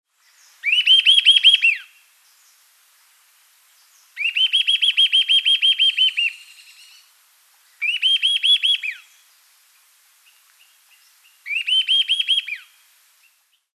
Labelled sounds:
Sibilant Sirystes (Sirystes sibilator)
- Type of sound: song
- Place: PN do Iguazu-Pozo Preto, Parana, Brazil
- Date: 1990-08-08